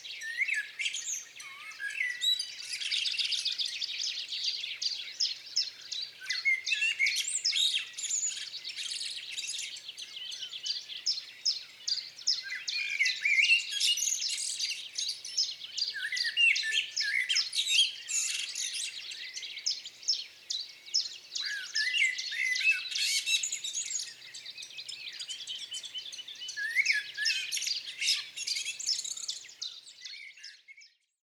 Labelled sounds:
Common Blackbird (Turdus merula)
- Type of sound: song